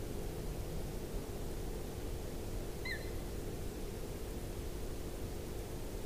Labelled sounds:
Eurasian Coot (Fulica atra)
- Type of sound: nocturnal flight call
- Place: Roosendaal, Roosendaal, Noord-Brabant, Netherlands
- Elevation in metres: 10
- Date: 2020-04-08 03:21